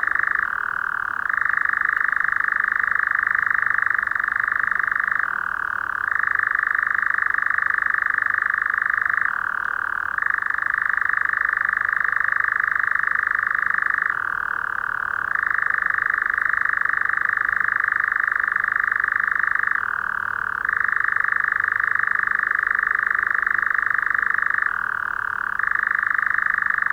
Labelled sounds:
European Nightjar (Caprimulgus europaeus)